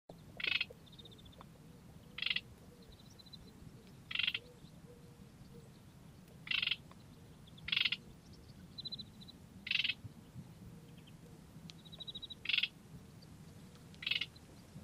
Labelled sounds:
Great Reed Warbler (Acrocephalus arundinaceus)
- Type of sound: call
- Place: Oder-Spree (near Spreenhagen), Brandenburg, Germany
- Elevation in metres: 40
- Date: 2019-07-28 05:21